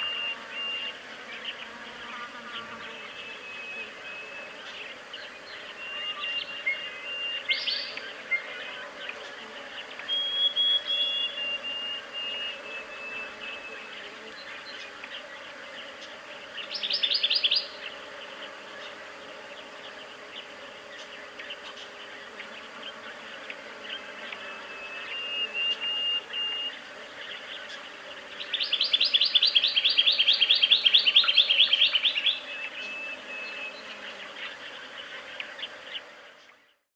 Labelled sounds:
White-winged Triller (Lalage tricolor)
- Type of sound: song